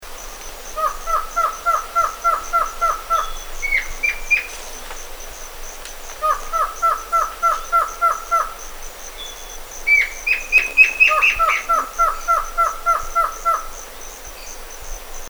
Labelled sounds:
White-shouldered Antshrike (Thamnophilus aethiops)
- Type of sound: canto
- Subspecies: punctuliger
- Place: Mutum - Transecto 6 - MD, Porto Velho-RO, Rondônia, Brazil
- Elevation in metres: 100
- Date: 2015-10-25 07:00